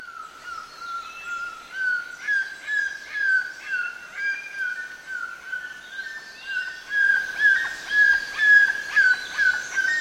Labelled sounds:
Sulawesi Hawk-Eagle (Nisaetus lanceolatus)
- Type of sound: call
- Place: Gunung Ambang, Sulawesi, Indonesia
- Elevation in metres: 1300
- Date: 2013-09-24 10:00